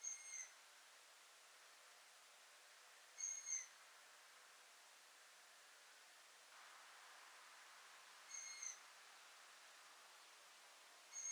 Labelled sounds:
Long-eared Owl (Asio otus)
- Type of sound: call